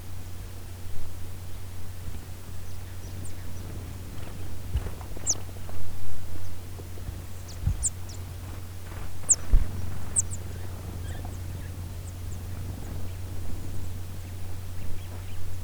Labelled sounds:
Ash-breasted Sierra Finch (Geospizopsis plebejus)
- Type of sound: song